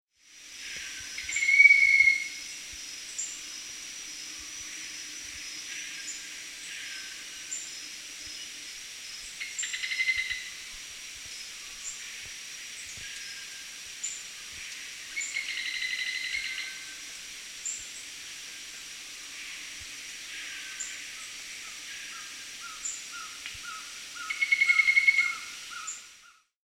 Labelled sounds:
Zimmer's Tody-Tyrant (Hemitriccus minimus)
- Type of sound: song
- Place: Allpahuayo - Mishana Reserve, Loreto, Peru
- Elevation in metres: 120
- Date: 2010-07-19 07:20